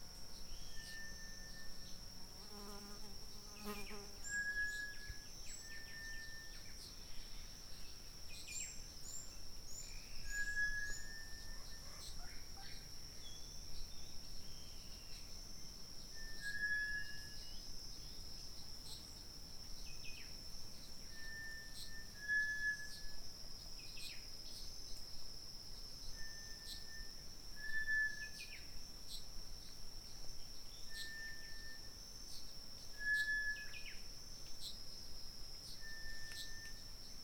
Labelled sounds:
Cinereous Tinamou (Crypturellus cinereus)
- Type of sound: song